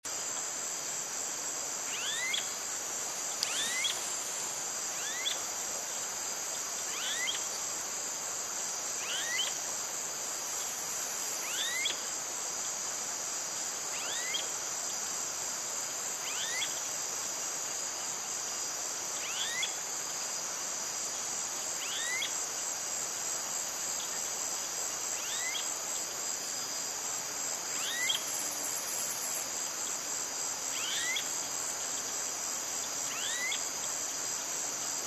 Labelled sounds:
Smooth-billed Ani (Crotophaga ani)
- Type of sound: alarm call
- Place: Bosque Protector Colonso, Tena, Napo, Ecuador
- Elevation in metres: 800
- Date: 2011-11-01